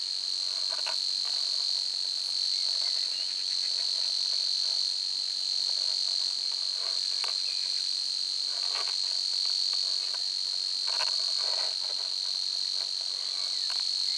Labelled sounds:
Savi's Warbler (Locustella luscinioides)